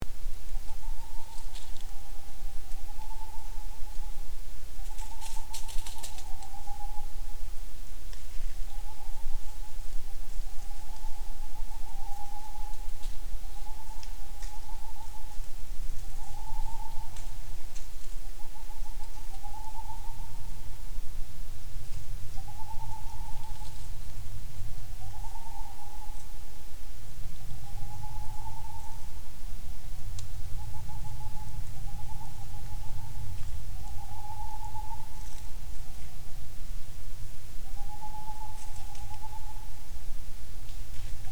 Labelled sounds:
Boreal Owl (Aegolius funereus)
- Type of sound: song
- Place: Larrau, Pyrénées-Atlantiques, Nouvelle-Aquitaine, France
- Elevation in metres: 950
- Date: 2017-03-27 21:30
- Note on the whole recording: The recording is longer, more than 60 minuts